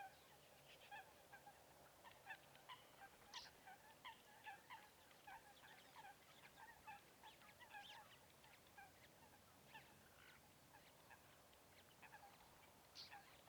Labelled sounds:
Eurasian Coot (Fulica atra)
- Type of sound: call